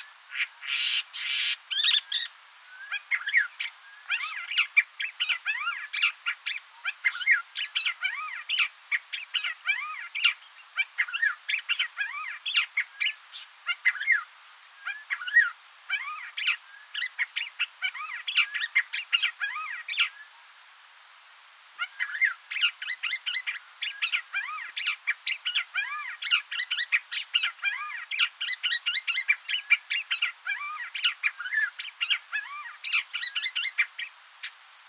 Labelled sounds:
Southern Fiscal (Lanius collaris)
- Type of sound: song